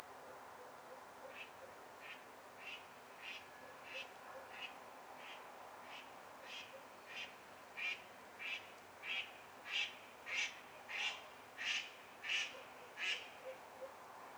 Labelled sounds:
Mallard (Anas platyrhynchos)
- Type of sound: nocturnal flight call
- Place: Vigo, Pontevedra, Galicia, Spain
- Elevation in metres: 30
- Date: 2024-03-22 02:28